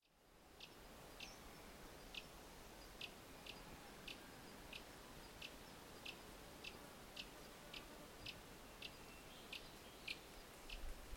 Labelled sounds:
Grey-crowned Warbler (Phylloscopus tephrocephalus)
- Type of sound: call
- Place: Kanpetlet, Mindat, Chin State, Myanmar
- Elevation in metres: 1800
- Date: 2016-03-29 17:30
- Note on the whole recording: From bird low in undergrowth on edge of forest, flicking into low bushes etc